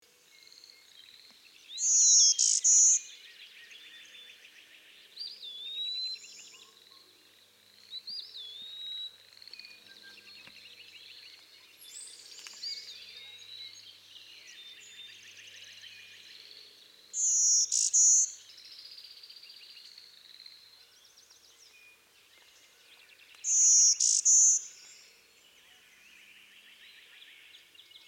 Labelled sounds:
Blue-winged Warbler (Vermivora cyanoptera)
- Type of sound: aberrant song
- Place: Murphy-Hanrehan Park Reserve, Dakota, Minnesota, United States
- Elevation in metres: 300
- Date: 2013-06-08 08:10